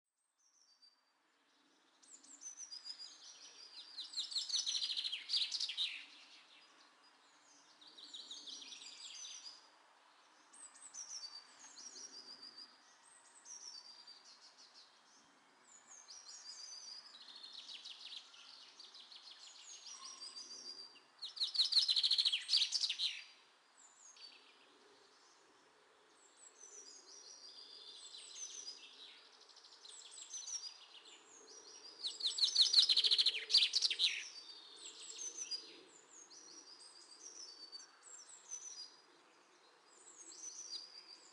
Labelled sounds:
Common Chaffinch (Fringilla coelebs)
- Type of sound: song
- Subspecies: gengleri
- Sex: male
- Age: adult
- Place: Buxton Country Park, Derbyshire, England, United Kingdom
- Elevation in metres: 320
- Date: 2021-02-21 11:30